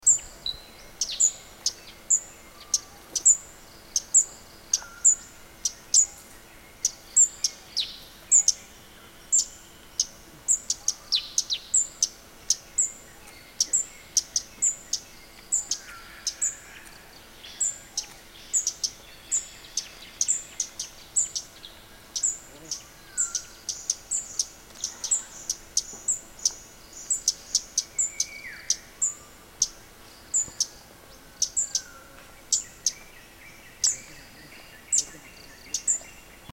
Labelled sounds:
Pygmy Flowerpecker (Dicaeum pygmaeum)
- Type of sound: call
- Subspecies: palawanorum
- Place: Palawan, forest near Sabang, Philippines
- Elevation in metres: 80
- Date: 2010-04-22